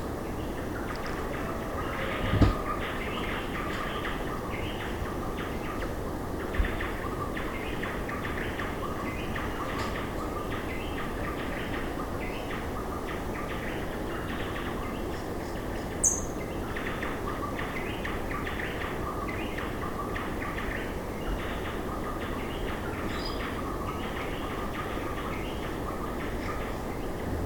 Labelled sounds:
Chowchilla (Orthonyx spaldingii)
- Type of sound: dawn song